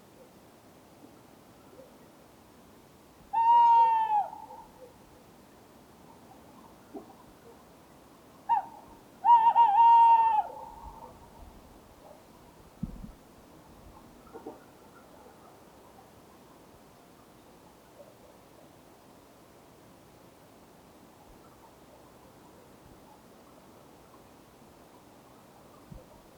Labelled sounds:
Tawny Owl (Strix aluco)
- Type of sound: song